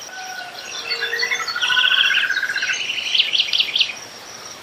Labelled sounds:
Pectoral Antwren (Herpsilochmus pectoralis)
- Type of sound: song
- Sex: male
- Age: adult
- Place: Centro de lazer, Monte Santo, Bahia, Brazil
- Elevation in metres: 500
- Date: 2022-01-09 6:24